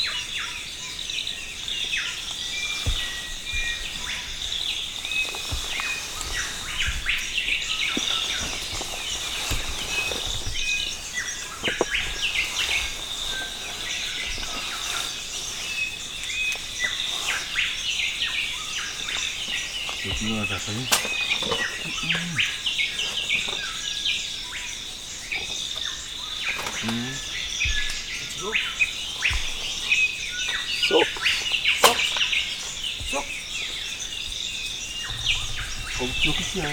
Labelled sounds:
Bougainville Whistler (Pachycephala richardsi)
- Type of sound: song